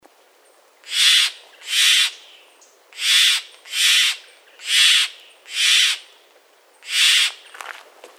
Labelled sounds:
Turquoise Jay (Cyanolyca turcosa)
- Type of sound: call
- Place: Huancabamba, Piura, Peru
- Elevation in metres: 2900
- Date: 2014-06-12 06:30